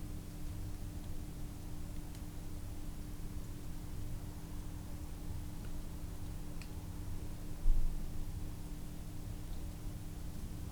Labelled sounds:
Tawny Owl (Strix aluco)
- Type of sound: call